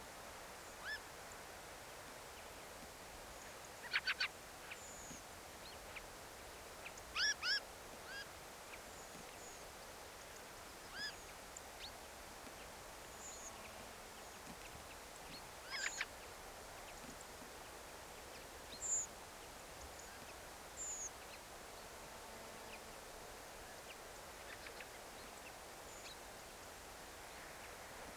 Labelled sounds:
Fieldfare (Turdus pilaris)
- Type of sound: flight call
- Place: Armorique Natural Regional Park (near Ouessant), Finistère, Bretagne, France
- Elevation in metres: 30
- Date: 2021-11-11 08:00